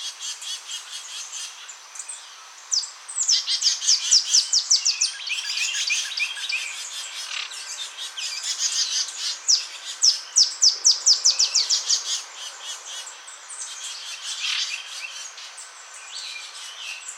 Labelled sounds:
Black-crested Titmouse (Baeolophus atricristatus)